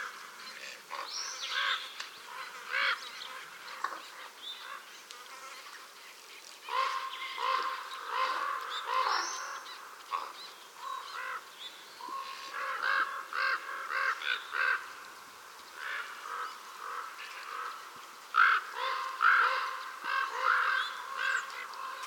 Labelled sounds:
Northern Raven (Corvus corax)
- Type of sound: call